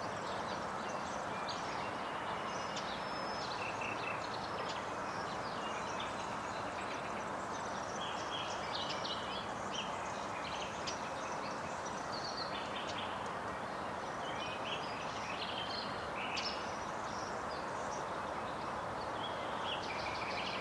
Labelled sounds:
Eurasian Tree Sparrow (Passer montanus)